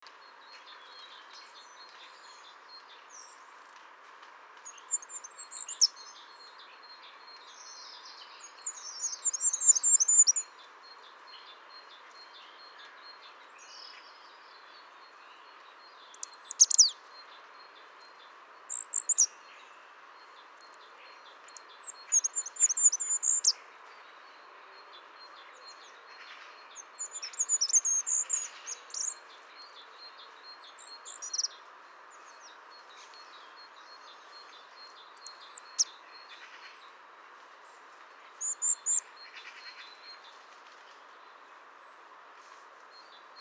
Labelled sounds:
Goldcrest (Regulus regulus)
- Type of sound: song
- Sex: male
- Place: Paris, Arrondissement de Paris, Île-de-France, France
- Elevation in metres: 50
- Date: 2020-03-07 09:00